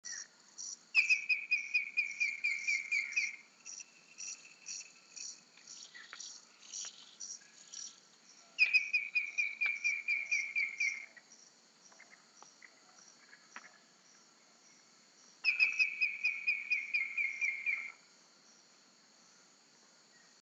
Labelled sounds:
Black-headed Antbird (Percnostola rufifrons)
- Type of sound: song
- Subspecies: jensoni
- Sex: male
- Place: Maynas, Loreto Region, Peru
- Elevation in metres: 130
- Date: 2009-10-20 07:30
- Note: Se grabó a la especie en las faldas de terreno colinoso, en el sotobosque predominado por la especie de palmera Lepidocarium tenue, sobre suelos pobres. El individuo se encontraba en pareja, pero solo se grabo al macho. Aparentemente se encontraba forrajeando, ya que se le observó por breves minutos en busca de alimento